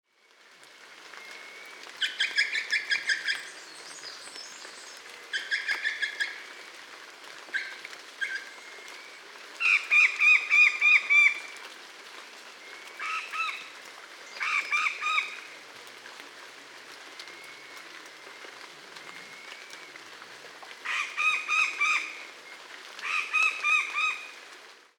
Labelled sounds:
Vogelkop Melidectes (Melidectes leucostephes)
- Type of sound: call
- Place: Arfak Mountains, Vogelkop, Papua, Indonesia
- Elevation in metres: 1400
- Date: 2014-12-24 16:14